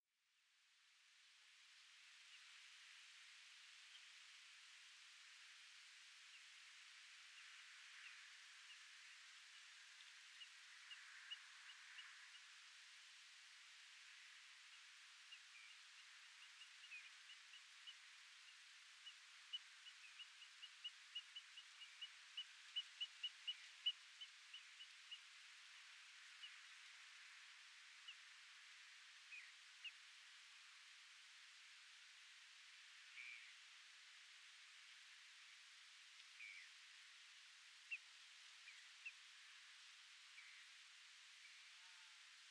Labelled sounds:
Eurasian Dotterel (Charadrius morinellus)
- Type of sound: flight call
- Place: Deelen, Ede, Gelderland, Netherlands
- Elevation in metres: 50
- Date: 2022-08-26 09:49